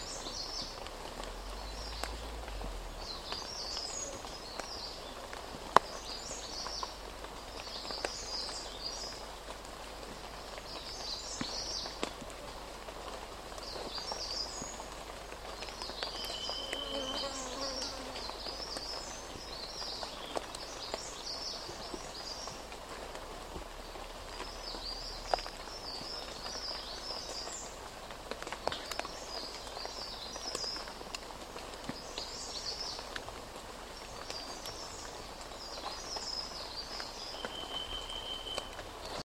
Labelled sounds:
Slaty Robin (Peneothello cyanus)
- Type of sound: call